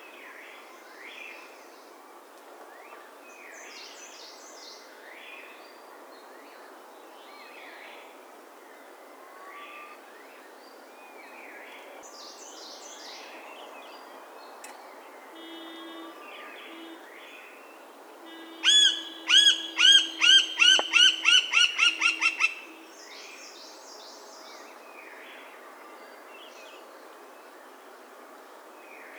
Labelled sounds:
Bay Woodpecker (Blythipicus pyrrhotis)
- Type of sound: song